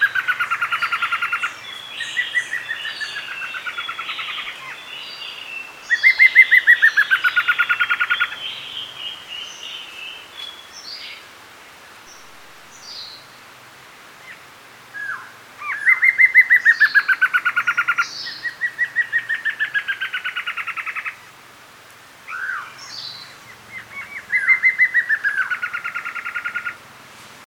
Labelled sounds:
Plain Antvireo (Dysithamnus mentalis)
- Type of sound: song